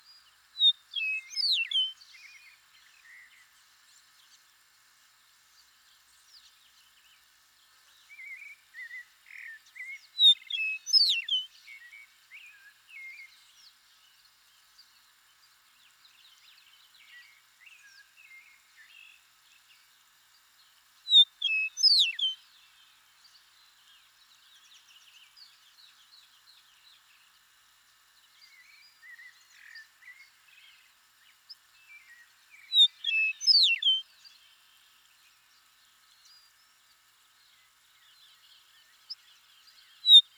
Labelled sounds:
Eastern Meadowlark (Sturnella magna)
- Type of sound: song
- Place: Guadalupe Hidalgo, San Lorenzo Cacaotepec, Oaxaca, Mexico
- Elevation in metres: 1600
- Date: 2023-05-29 07:45